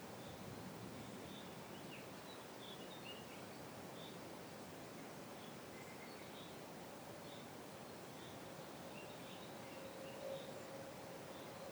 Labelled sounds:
Eurasian Blackcap (Sylvia atricapilla)
- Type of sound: song